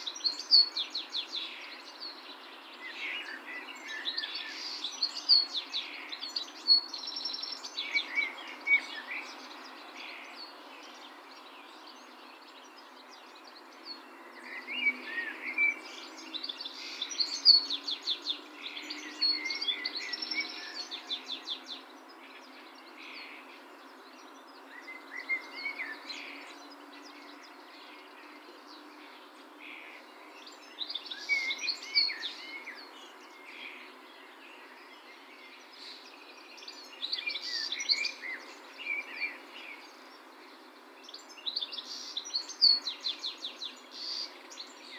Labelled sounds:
European Goldfinch (Carduelis carduelis)